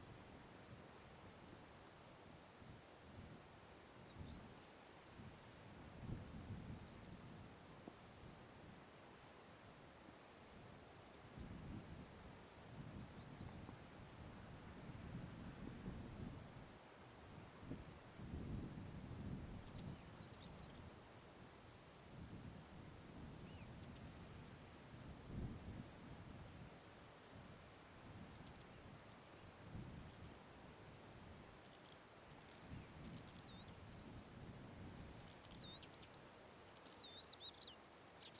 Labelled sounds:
Northern Wheatear (Oenanthe oenanthe)
- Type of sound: song